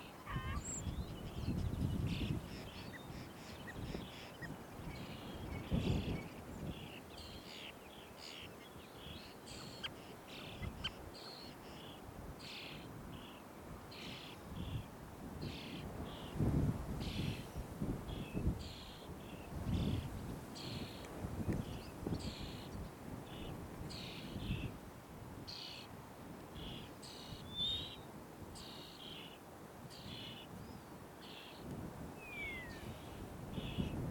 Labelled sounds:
Common Starling (Sturnus vulgaris)